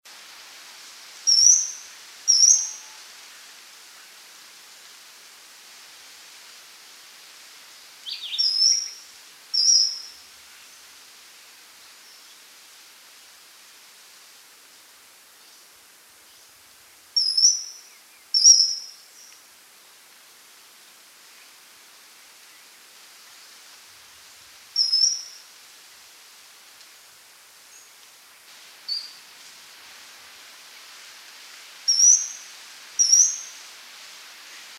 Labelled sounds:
Ochre-lored Flatbill (Tolmomyias flaviventris)
- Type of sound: song
- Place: Guaibim, Valença, Bahia, Brazil
- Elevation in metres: 20
- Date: 2006-10-01 10:15